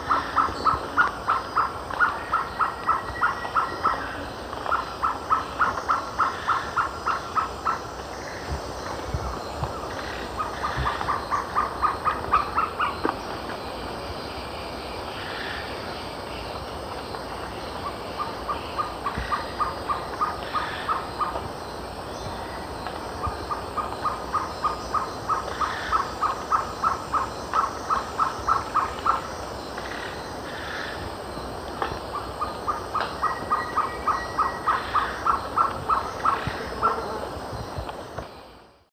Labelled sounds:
Amazonian Trogon (Trogon ramonianus)
- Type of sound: song